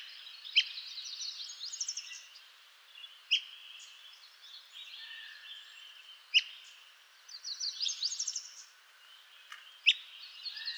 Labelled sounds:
Willow Flycatcher (Empidonax traillii)
- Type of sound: call